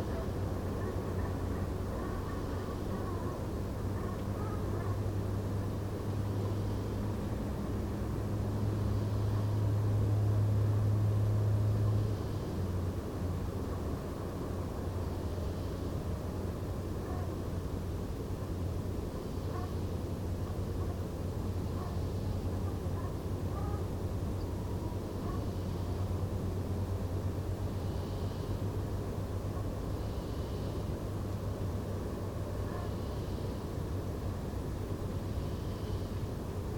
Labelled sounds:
Brant Goose (Branta bernicla)
- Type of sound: nocturnal flight call